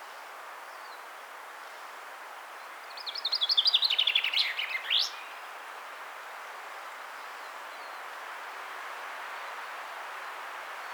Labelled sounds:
Common Chaffinch (Fringilla coelebs)
- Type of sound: song